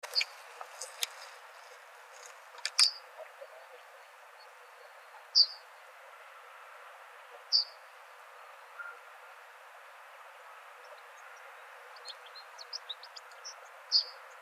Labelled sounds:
Yellowhammer (Emberiza citrinella)
- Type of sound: call
- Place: East of AWO-Wohnheim, Haunstetten Ost - & here Augsburger Stadtwald, Germany
- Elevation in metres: 500
- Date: 2018-01-11 10:30